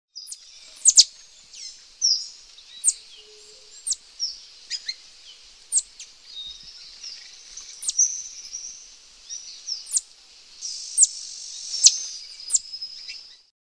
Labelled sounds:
Golden Tanager (Tangara arthus)
- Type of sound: call
- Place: Yacambu NP, Lara, Venezuela
- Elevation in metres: 1300
- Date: 1997-03-08 12:00
- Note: ID certainty 100%. (Archiv. tape 54 side B track 21 seq. A)